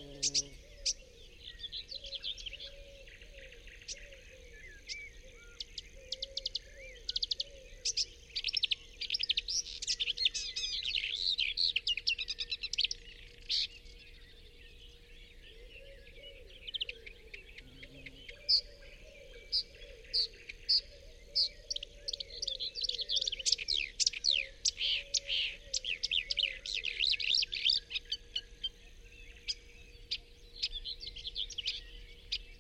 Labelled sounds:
Marsh Warbler (Acrocephalus palustris)
- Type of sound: song